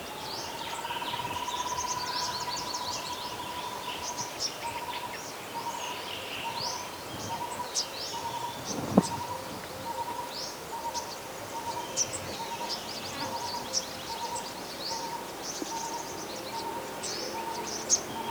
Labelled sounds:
Purple Sunbird (Cinnyris asiaticus)
- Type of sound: song
- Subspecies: intermedius
- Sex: male
- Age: adult
- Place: Khuang Pao, Chom Thong District, Chiang Mai, Thailand
- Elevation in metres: 300
- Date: 2024-02-27 16:00